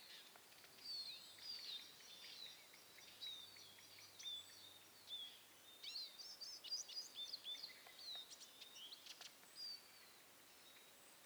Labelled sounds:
Eurasian Siskin (Spinus spinus)